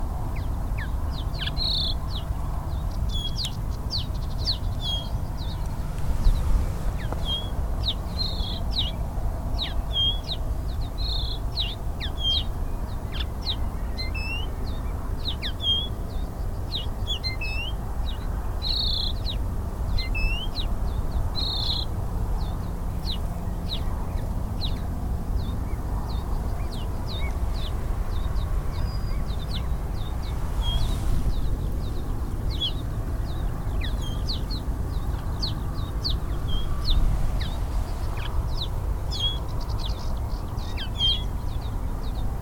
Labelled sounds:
Common Linnet (Linaria cannabina)
- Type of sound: song
- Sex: male
- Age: adult
- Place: Easter Dalziel, Highland Council, Scotland, United Kingdom
- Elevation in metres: 10
- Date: 2020-06-08 20:30
- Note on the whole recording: Singing as it move from perch to perch c.5m away